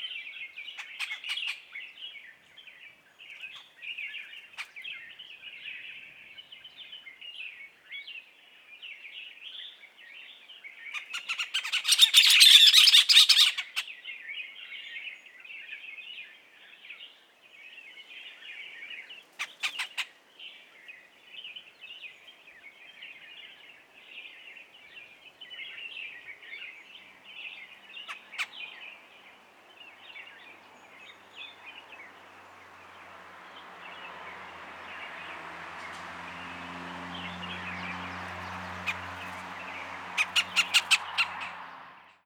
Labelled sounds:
Mauritius Bulbul (Hypsipetes olivaceus)
- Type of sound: call